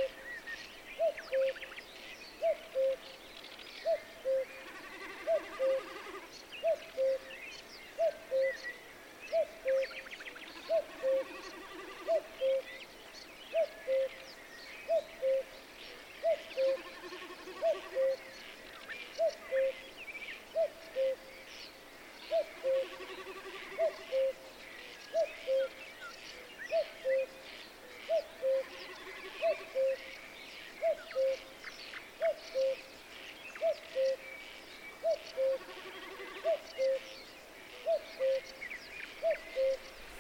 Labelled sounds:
Common Cuckoo (Cuculus canorus)
- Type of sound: song